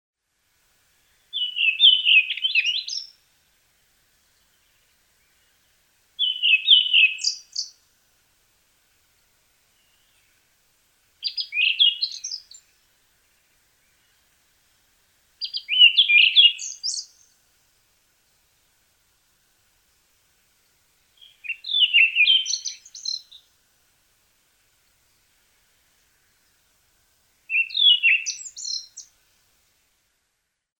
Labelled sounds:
Chiguanco Thrush (Turdus chiguanco)
- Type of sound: song
- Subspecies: anthracinus
- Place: Villa General Belgrano, Cordoba, Argentina
- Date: 2002-11-30